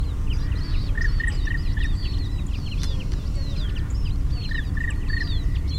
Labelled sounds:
Black Woodpecker (Dryocopus martius)
- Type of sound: alarm call
- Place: Carolles, Manche, Normandie, France
- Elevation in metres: 60
- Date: 2021-10-09 10:30